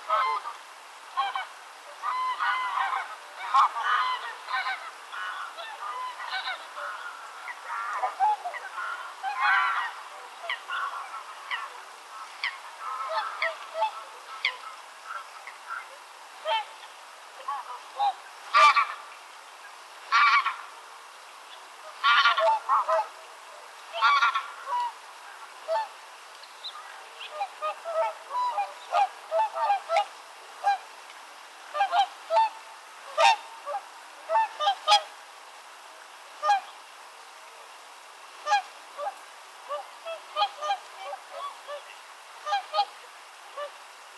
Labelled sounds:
Whooper Swan (Cygnus cygnus)